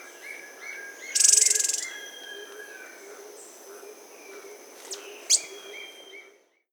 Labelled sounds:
Foothill Stipplethroat (Epinecrophylla spodionota)
- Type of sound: call
- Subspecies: spodionota
- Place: Reserva Natural La Isla Escondida, Orito, Putumayo, Colombia
- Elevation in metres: 850
- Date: 2019-01-01 08:00